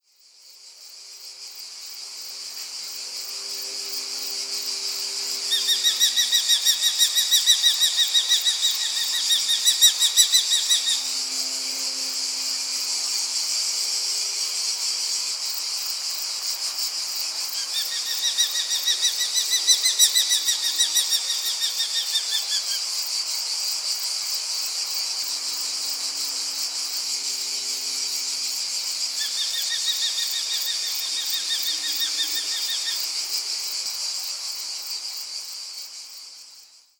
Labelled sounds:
Eurasian Hobby (Falco subbuteo)
- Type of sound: alarm call, flight call
- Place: Villa Pullè, Verona, Italy
- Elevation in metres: 90
- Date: 2014-08-10 11:30